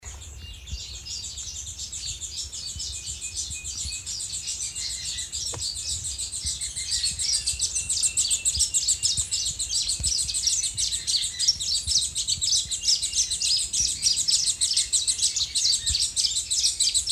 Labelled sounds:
Santa Marta Warbler (Myiothlypis basilica)
- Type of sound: call, duet
- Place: Magdalena: San Lorenzo ridge, Sierra Nevada de Santa Marta, Colombia
- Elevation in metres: 2650
- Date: 2007-02-22 10:15
- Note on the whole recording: Humid forest. Krabbe (2008) cut 4. Tape reference: A 330-366